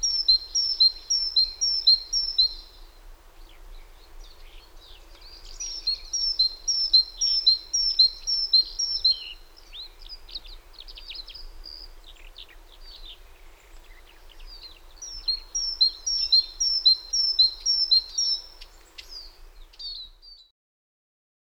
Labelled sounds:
Great Tit (Parus major)
- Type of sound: song